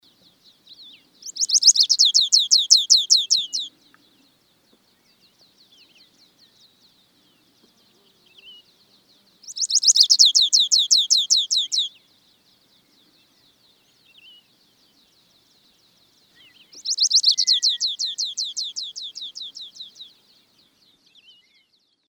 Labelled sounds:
Stripe-tailed Yellow Finch (Sicalis citrina)
- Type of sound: song
- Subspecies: citrina
- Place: Parque Nacional Serra da Canastra, São Roque de Minas, MG, Brazil
- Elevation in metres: 1350
- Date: 2002-10-30 06:05
- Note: Upland Grassland. Two songs by a bird on a bush followed by a song during a display flight. Several other birds singing in the distance